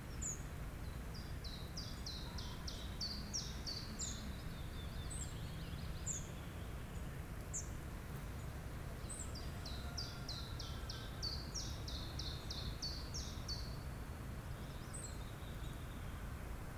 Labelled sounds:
Common Chiffchaff (Phylloscopus collybita)
- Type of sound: song